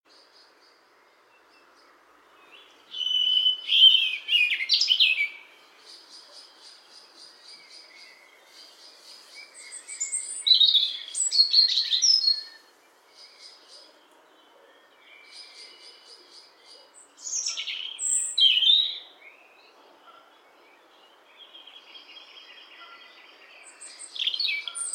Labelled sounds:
European Robin (Erithacus rubecula)
- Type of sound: song
- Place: Geel, Antwerpen, Vlaanderen, Belgium
- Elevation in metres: 20
- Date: 2020-05-02 21:15